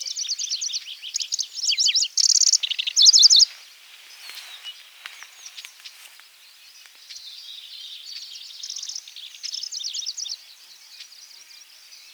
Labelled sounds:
Pallas's Grasshopper Warbler (Helopsaltes certhiola)
- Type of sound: song